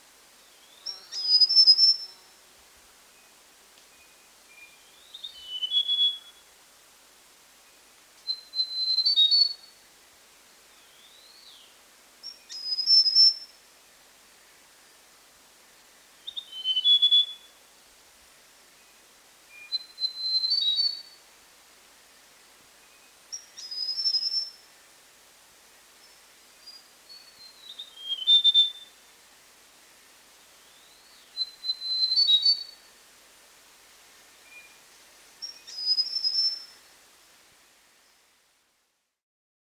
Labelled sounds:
Mountain Tailorbird (Phyllergates cucullatus)
- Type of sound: song